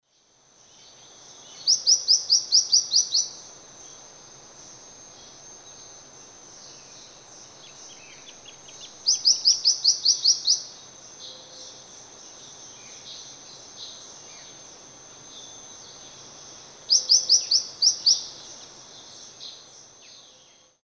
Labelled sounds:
White-browed Gnatcatcher (Polioptila bilineata)
- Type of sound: song
- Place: Esmeraldas: Playa de Oro, village and vicinity, Río Santiago, Ecuador
- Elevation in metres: 60
- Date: 1997-03-04